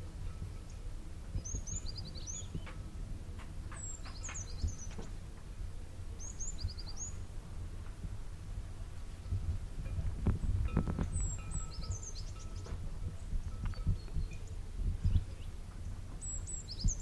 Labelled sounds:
Eurasian Blue Tit (Cyanistes caeruleus)
- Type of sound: song